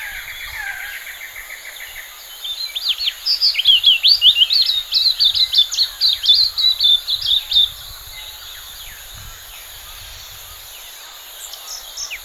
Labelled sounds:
Silvereye (Zosterops lateralis)
- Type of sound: song